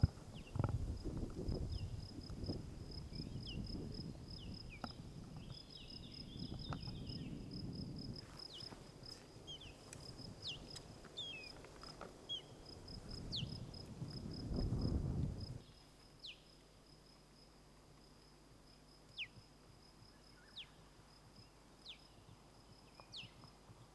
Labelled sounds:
Western Osprey (Pandion haliaetus)
- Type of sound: flight call
- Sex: male
- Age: adult
- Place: Château-l'Hermitage, Sarthe, Pays de la Loire, France
- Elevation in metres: 70
- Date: 2020-05-21 15:00